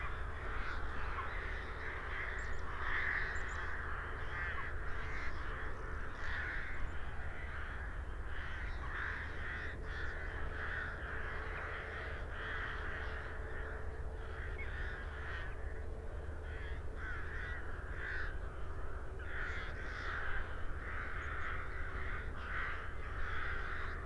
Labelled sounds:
Rook (Corvus frugilegus)
- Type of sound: call, flight call
- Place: Ryedale District (near West Heslerton), North Yorkshire, England, United Kingdom
- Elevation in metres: 160
- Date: 2016-10-05 07:46